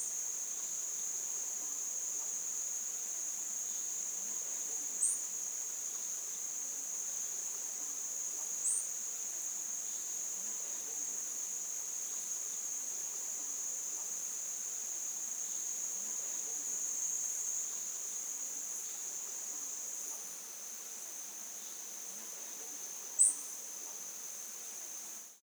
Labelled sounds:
Yellow-footed Flycatcher (Muscicapa sethsmithi)
- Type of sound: call